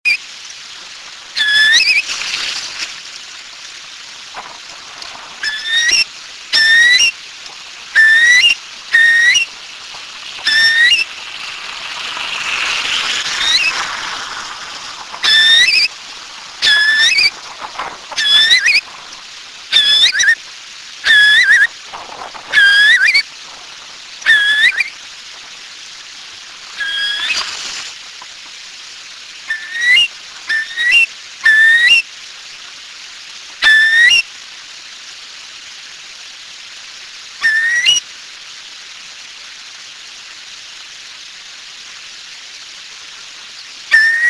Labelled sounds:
Eurasian Curlew (Numenius arquata)
- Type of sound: flight call
- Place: Whetstone Quarry, Rombald's Moor, West Yorkshire, UK, United Kingdom
- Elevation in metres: 380
- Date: 2007-10-06 09:35